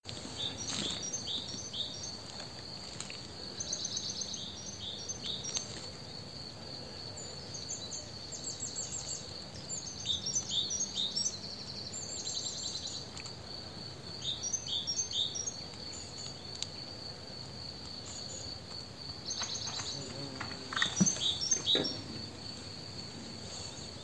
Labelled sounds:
Great Tit (Parus major)
- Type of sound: song
- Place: Cuenca Alta del Manzanares (near Miraflores de la Sierra), Madrid, Community of Madrid, Spain
- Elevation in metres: 1000
- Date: 2020-05-20 8:51